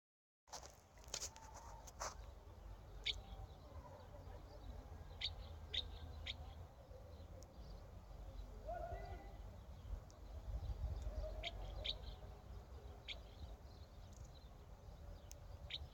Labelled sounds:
Common Bulbul (Pycnonotus barbatus)
- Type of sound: song
- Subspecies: barbatus
- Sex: male
- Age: adult
- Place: BenAhmed Forest Parc (Ben Ahmed), Settat Province, Casablanca-Settat, Morocco
- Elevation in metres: 650
- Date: 2022-11-06 13:30